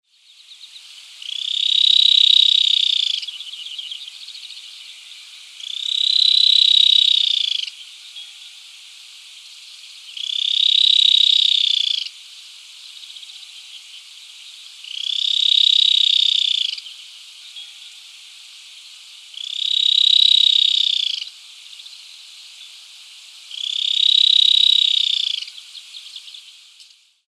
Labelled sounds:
Des Murs's Wiretail (Sylviorthorhynchus desmurii)
- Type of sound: song
- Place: PN Lago Puelo, Chubut, Argentina